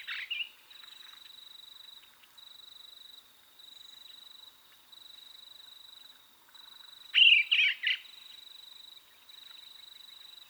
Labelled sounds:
Eastern Bluebird (Sialia sialis)